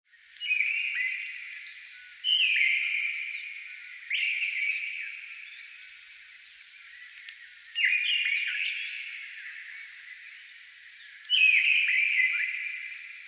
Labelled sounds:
Mistle Thrush (Turdus viscivorus)
- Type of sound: begging call, call, flight call
- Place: Gmina Augustów (near Augustów), Augustów County, Podlaskie Voivodeship, Poland
- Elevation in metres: 120
- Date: 2023-12-15 6:00